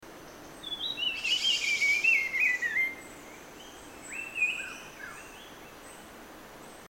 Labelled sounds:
Flame-templed Babbler (Dasycrotapha speciosa)
- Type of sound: song
- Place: Negros; Mt. Canlaon, Philippines
- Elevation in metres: 850
- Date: 2010-04-25